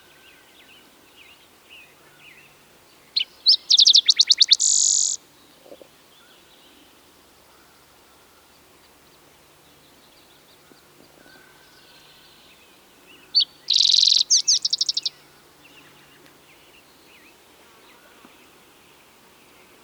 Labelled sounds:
Green-tailed Towhee (Pipilo chlorurus)
- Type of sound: song